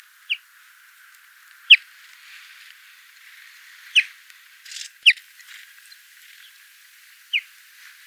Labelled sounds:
Common Chaffinch (Fringilla coelebs)
- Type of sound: flight call
- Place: Castiglione della Pescaia, Provincia di Grosseto, Toscana, Italy
- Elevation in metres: 0
- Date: 2012-01-17 11:00